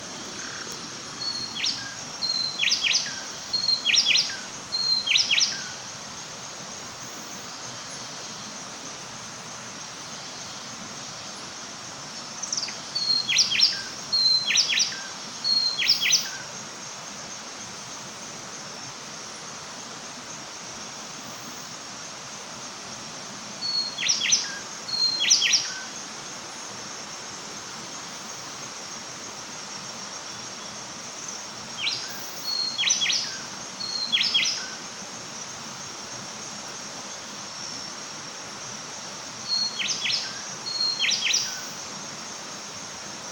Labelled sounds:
Bay Wren (Cantorchilus nigricapillus)
- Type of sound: song
- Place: El Valle de Antón, Coclé Province, Panama
- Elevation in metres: 600
- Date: 2021-09-12 17:30